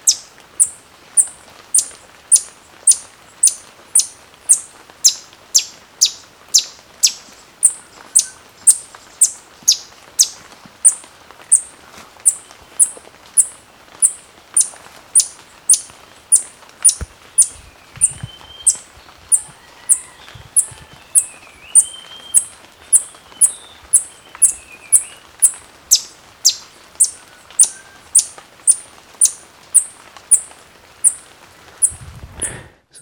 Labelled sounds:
Common Bush Tanager (Chlorospingus flavopectus)
- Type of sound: song